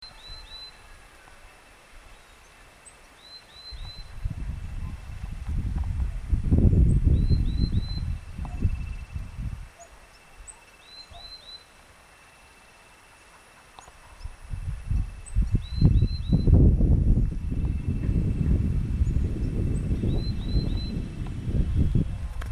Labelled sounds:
Yellow-crowned Euphonia (Euphonia luteicapilla)
- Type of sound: call
- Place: Mocorón, Departamento de Gracias a Dios, Honduras
- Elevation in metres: 40
- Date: 2019-02-26 15:15